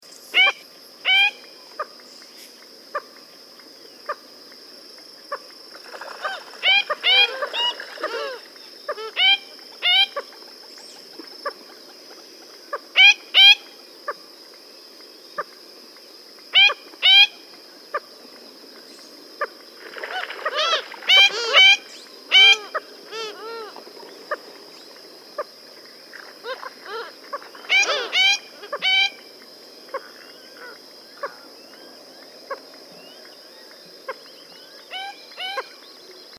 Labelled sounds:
Least Grebe (Tachybaptus dominicus)
- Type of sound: call
- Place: Laguna Oconal, Villa Rica, Pasco, Peru
- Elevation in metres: 1450
- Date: 2009-11-21 17:30